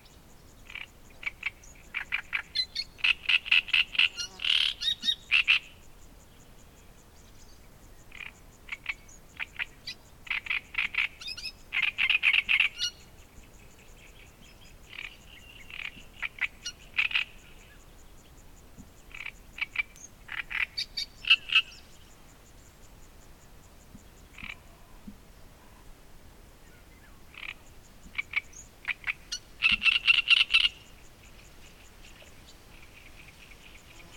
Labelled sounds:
Great Reed Warbler (Acrocephalus arundinaceus)
- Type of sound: song